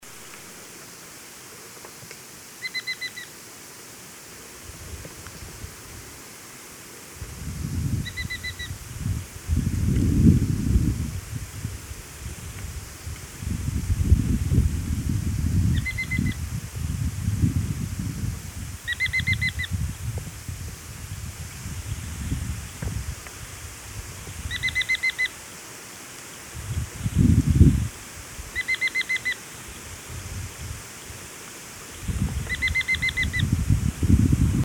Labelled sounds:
Paramo Tapaculo (Scytalopus opacus)
- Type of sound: call
- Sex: female
- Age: adult
- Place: Morona-Santiago: Páramo de Matanga, Ecuador
- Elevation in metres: 3310
- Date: 1992-11-14 15:30
- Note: East slope. Collected (ZMUC 80112). Tape ref. LXIB 323-330